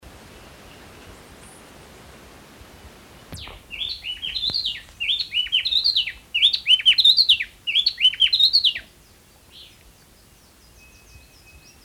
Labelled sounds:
Hermit Wood Wren (Henicorhina anachoreta)
- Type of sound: song
- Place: Magdalena: San Lorenzo ridge, Sierra Nevada de Santa Marta, Colombia
- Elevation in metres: 2600
- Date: 2007-02-12 07:36
- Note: Humid forest. Krabbe (2008) cut 6. Tape reference: A 188-189